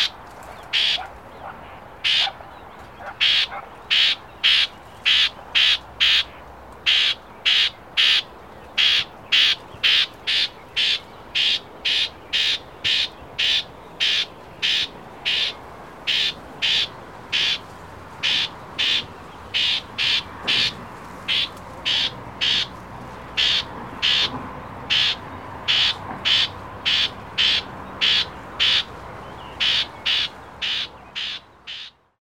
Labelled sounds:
Common Whitethroat (Curruca communis)
- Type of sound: alarm call